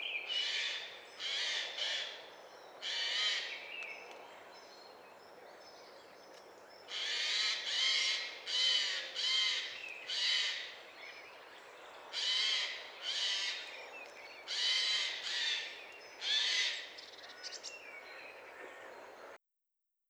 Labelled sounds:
Eurasian Jay (Garrulus glandarius)
- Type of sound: call
- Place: Arrondissement de Brest (near Trémaouézan), Finistere, Brittany, France
- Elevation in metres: 90
- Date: 2024-01-07 09:00